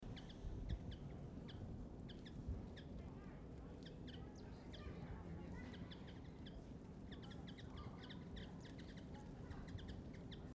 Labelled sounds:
Brambling (Fringilla montifringilla)
- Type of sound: call
- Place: Beijing Botanical Garden, Beijing, Beijing Shi, China
- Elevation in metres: 110
- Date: 2022-01-16 12:00